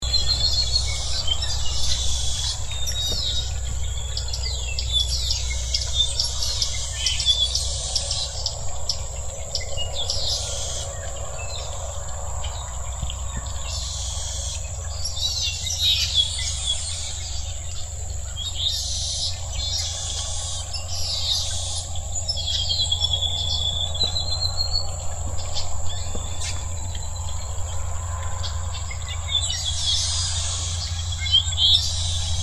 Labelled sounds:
Yellow-hooded Blackbird (Chrysomus icterocephalus)
- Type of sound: call, song
- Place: Quebrada la Honda, zona 3, Ibagué, Tolima, Colombia
- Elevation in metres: 850
- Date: 2017-07-21 09:03
- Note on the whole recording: Linea de matorral y arboles entre cultivos de arroz. Varios individuos (26) cantando en un árbol a una altura de 3 m